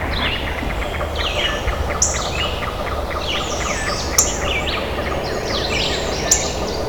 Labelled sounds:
Yellow-billed Cuckoo (Coccyzus americanus)
- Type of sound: song
- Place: Michigan, Pinckney SRA, United States
- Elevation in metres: 285
- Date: 2007-06-07